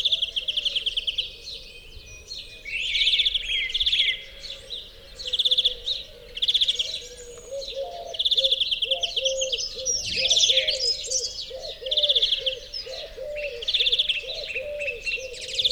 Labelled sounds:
European Greenfinch (Chloris chloris)
- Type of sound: call